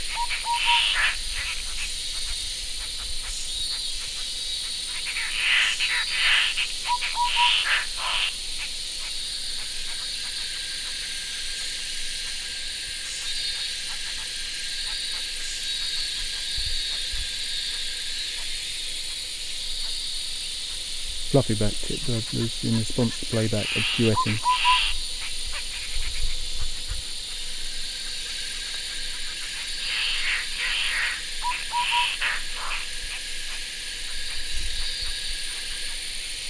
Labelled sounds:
Fluffy-backed Tit-Babbler (Macronus ptilosus)
- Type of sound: song